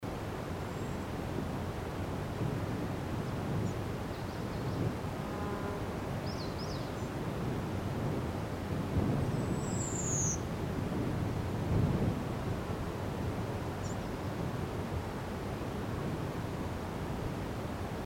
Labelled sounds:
Hume's Leaf Warbler (Phylloscopus humei)
- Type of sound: call, song
- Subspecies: humei
- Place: Okinsky District, Buryatiya Republits, Russian Federation
- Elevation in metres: 2000
- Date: 2016-07-15 12:00